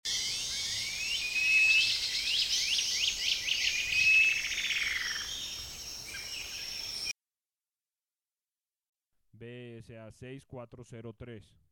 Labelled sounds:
Cinereous Antshrike (Thamnomanes caesius)
- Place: PNN Chiribiquete, cunaré- Amú, Colombia
- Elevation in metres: 350
- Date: 2001-01-02